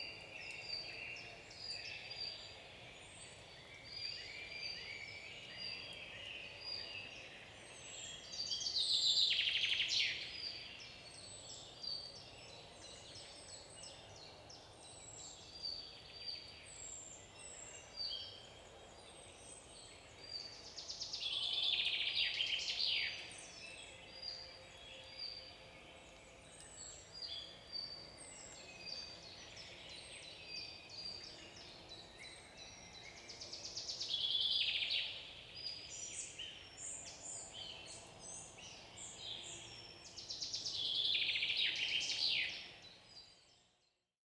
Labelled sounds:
Common Chaffinch (Fringilla coelebs)
- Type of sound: song